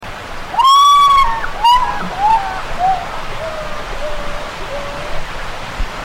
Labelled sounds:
Common Potoo (Nyctibius griseus)
- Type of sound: song
- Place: Goiânia, Goiás., Brazil
- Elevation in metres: 710
- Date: 2009-08-15 04:45